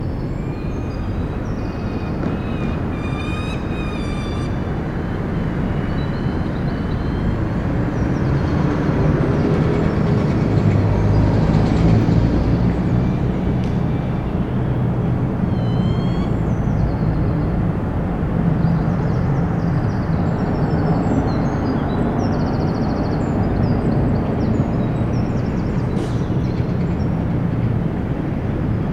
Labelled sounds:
Peregrine Falcon (Falco peregrinus)
- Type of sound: call
- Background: Rook (Corvus frugilegus)
- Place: Cardiff City Hall, United Kingdom
- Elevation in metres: 20
- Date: 2012-05-13
- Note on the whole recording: Nesting at Cardiff City Hall